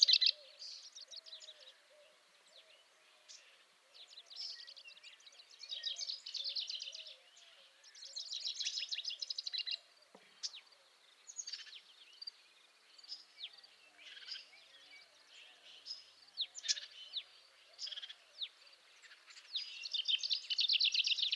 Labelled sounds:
Rufous-crowned Sparrow (Aimophila ruficeps)
- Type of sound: song